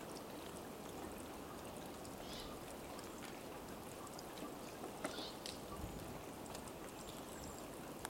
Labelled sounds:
Brambling (Fringilla montifringilla)
- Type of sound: call, flight call, nocturnal flight call
- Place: Filey, North Yorkshire, England, United Kingdom
- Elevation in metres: 40
- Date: 2020-10-11 06:02